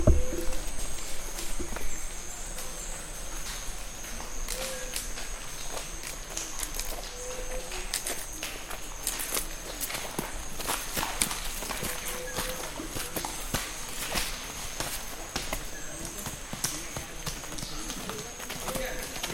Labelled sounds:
White-tipped Dove (Leptotila verreauxi)
- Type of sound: song
- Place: Quebrada Valencia, Guachaca river, Santa Marta, Magdalena, Colombia
- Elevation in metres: 120
- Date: 2017-01-04 09:00
- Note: heard on forest edge of lowland rain forest near the creek, Quebrada Valencia , probably undergrown. Recording distance perhaps 20 meters